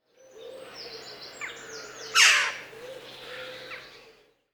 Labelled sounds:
Western Jackdaw (Coloeus monedula)
- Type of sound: call
- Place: Maldon District (near Tolleshunt D'Arcy), Essex, England, United Kingdom
- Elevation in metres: 10
- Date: 2014-06-23 07:00